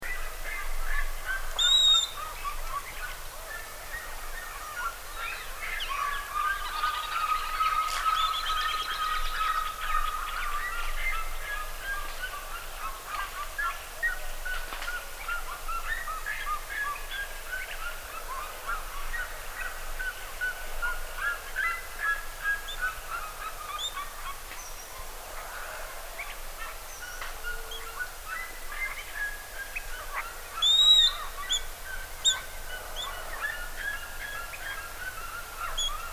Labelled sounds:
Southern Beardless Tyrannulet (Camptostoma obsoletum)
- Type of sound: call, song
- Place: Guadalupe, Piauí, Brazil
- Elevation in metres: 180
- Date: 2012-07-20 06:00